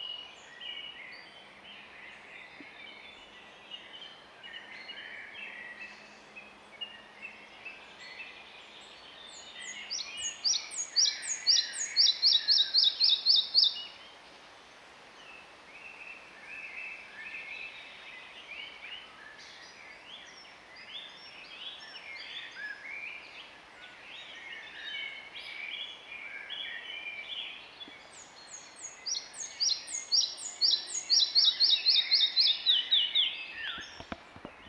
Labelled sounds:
Red-breasted Flycatcher (Ficedula parva)
- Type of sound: song